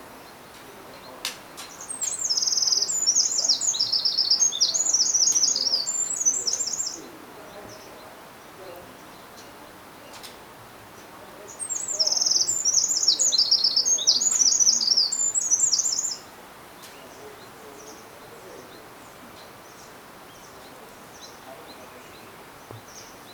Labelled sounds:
Eurasian Wren (Troglodytes troglodytes)
- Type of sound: song